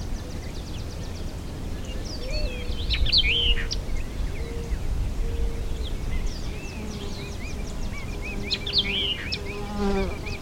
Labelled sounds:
White-eyed Vireo (Vireo griseus)
- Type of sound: song